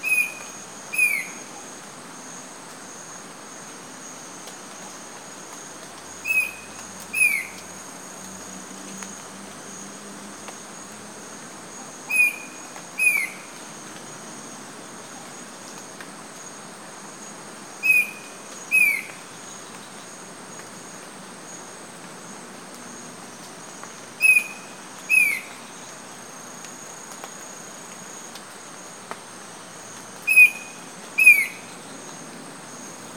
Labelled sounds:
Chestnut-backed Antbird (Poliocrania exsul)
- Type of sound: song